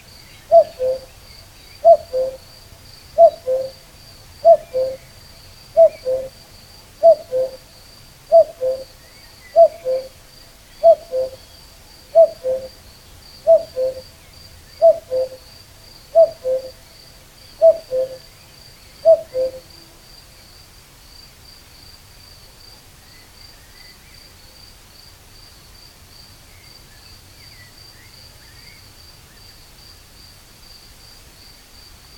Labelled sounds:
Common Cuckoo (Cuculus canorus)
- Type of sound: song